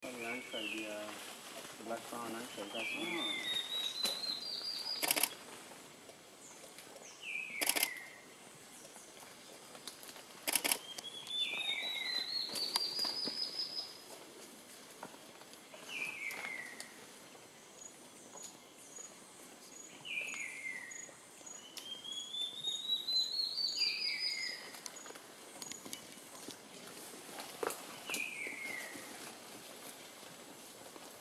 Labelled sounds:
Speckled Antshrike (Xenornis setifrons)
- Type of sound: song
- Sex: male
- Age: adult
- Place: Warsobtugua, Guna Yala, Guna Yala, Panama
- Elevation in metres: 360
- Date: 2021-11-13